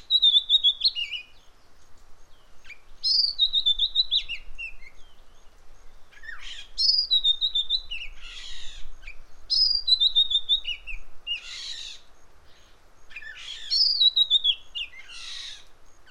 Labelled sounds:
White-browed Scrub Robin (Cercotrichas leucophrys)
- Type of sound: song